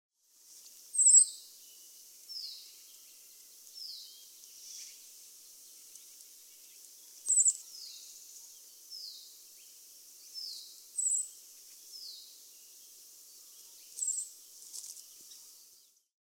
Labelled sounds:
Grey-winged Blackbird (Turdus boulboul)
- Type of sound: call
- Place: Eagle Nest, Lama camp area, Arrunachal Pradesh, India
- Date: 2018-03-30 09:00
- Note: High-pitched call of a single bird perched high in a tree